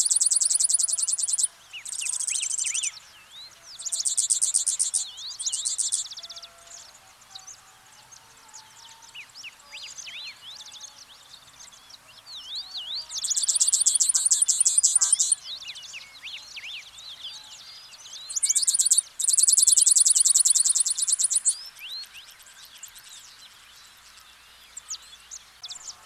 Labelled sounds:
Grassland Yellow Finch (Sicalis luteola)
- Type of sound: song